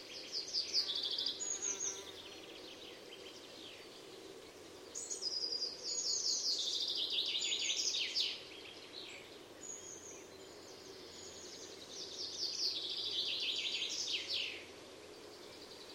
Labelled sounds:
Common Chaffinch (Fringilla coelebs)
- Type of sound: song